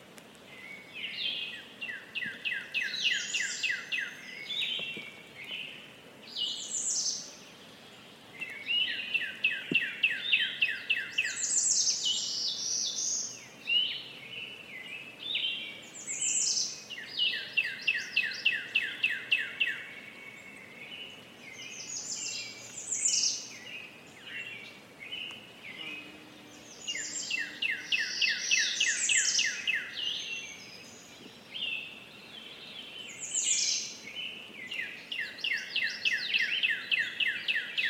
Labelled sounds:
American Redstart (Setophaga ruticilla)